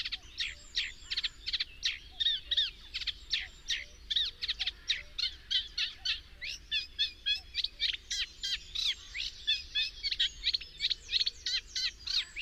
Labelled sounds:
Eurasian Reed Warbler (Acrocephalus scirpaceus)
- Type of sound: song